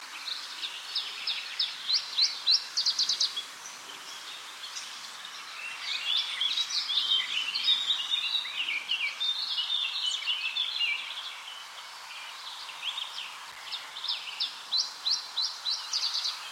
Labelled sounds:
Iberian Chiffchaff (Phylloscopus ibericus)
- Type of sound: song
- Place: Hochtaunuskreis (near Schmitten), Darmstadt, Hessen, Germany
- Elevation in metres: 700
- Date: 2015-06-10 11:00